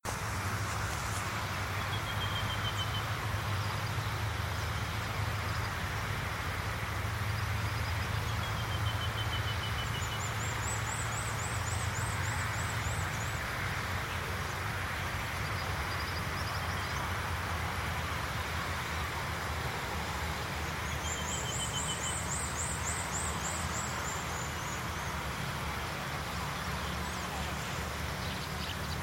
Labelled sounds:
Grey-breasted Crake (Laterallus exilis)
- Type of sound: call
- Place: Parque Zoobotânico da Universidade Federal do Acre, Brazil
- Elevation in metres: 160
- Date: 2017-08-10 06:30